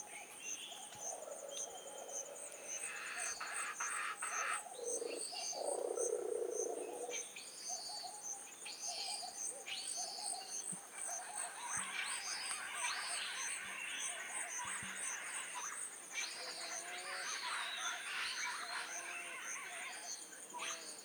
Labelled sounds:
Blackcap Babbler (Turdoides reinwardtii)
- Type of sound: call